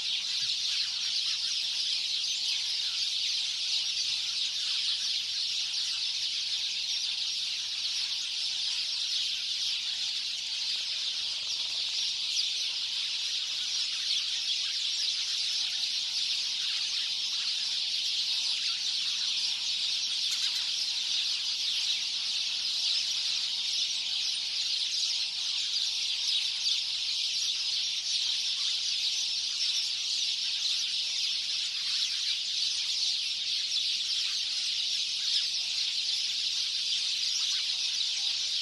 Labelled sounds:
Spanish Sparrow (Passer hispaniolensis)